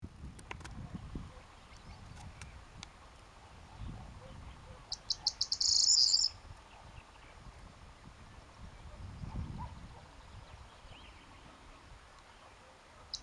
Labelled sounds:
Corn Bunting (Emberiza calandra)
- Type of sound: song
- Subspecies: calandra
- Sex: male
- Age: adult
- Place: Toky, Pidvolochys'kyi district, Ternopil's'ka oblast, Ukraine
- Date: 2021-03-29 18:18